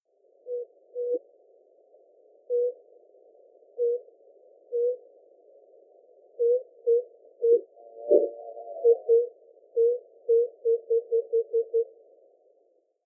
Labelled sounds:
Blue-spotted Wood Dove (Turtur afer)
- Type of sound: call
- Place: Thohoyandou, Far North, Limpopo, South Africa
- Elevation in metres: 850
- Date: 2018-11-25 11:30
- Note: Calling from thick bush next to dam